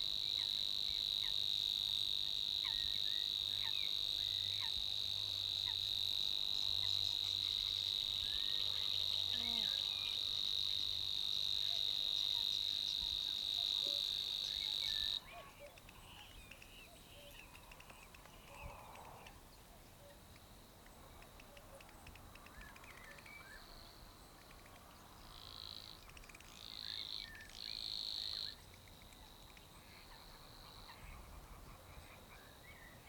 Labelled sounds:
Savi's Warbler (Locustella luscinioides)
- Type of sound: song